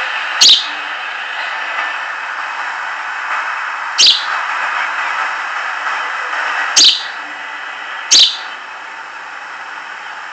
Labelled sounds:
House Sparrow (Passer domesticus)